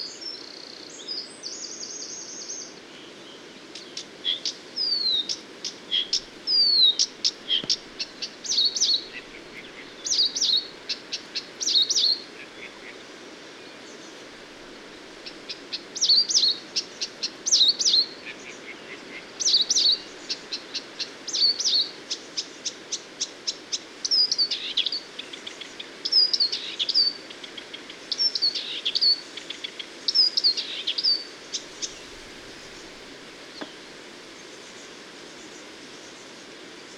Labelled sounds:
Blyth's Reed Warbler (Acrocephalus dumetorum)
- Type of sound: song